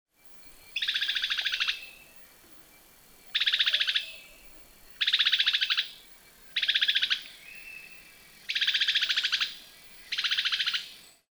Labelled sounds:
Western Fire-eye (Pyriglena maura)
- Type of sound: call
- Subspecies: castanoptera
- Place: Wildsumaco, 5km NW Guagua Sumaco, Napo, Ecuador
- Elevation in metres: 1450
- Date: 2011-01-28 9:20